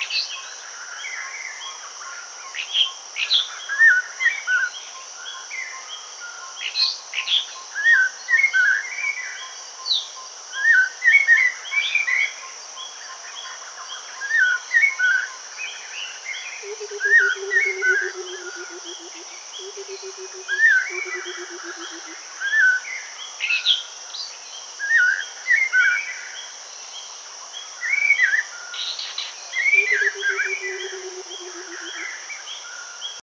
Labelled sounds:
Red-capped Robin-Chat (Cossypha natalensis)
- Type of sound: song